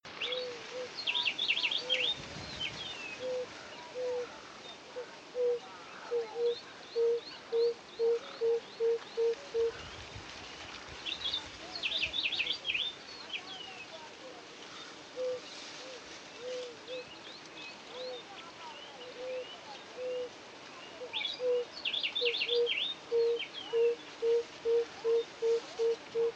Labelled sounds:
Blue-spotted Wood Dove (Turtur afer)
- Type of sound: song
- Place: Near confluence of Rusitu and Buzi Rivers, close to Haroni Forest Reserve, just south of southern tip of Chimanimani Mtns, Zimbabwe
- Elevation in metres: 320
- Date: 1993-01-12 10:00